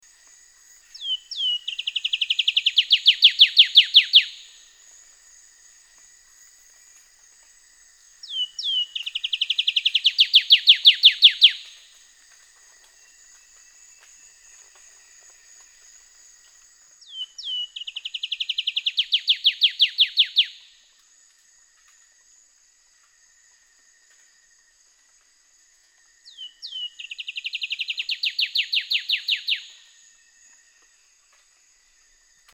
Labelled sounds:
Buff-rumped Warbler (Myiothlypis fulvicauda)
- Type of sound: song
- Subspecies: fulvicauda
- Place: Mitu, Vaupes, Colombia
- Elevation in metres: 190
- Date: 2011-06-14 07:30